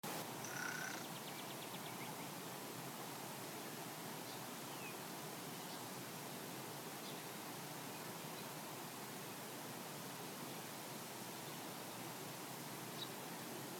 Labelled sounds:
Eurasian Tree Sparrow (Passer montanus)
- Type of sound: call, song
- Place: Augsburg, Siebenbrunn, wagu.wis, Germany
- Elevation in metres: 500
- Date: 2017-04-23 09:00